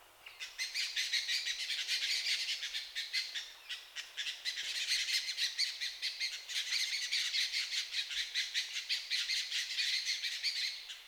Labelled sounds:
Yellow-tufted Honeyeater (Lichenostomus melanops)
- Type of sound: alarm call
- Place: Werakata State Conservation Area (Pelton), New South Wales, Australia
- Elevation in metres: 150
- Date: 2017-05-27 10:00
- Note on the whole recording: Group alarms of Honeyeater mobbing roosting Southern Boobook. Yellow-faced Honeyeater and White-naped Honeyeater also present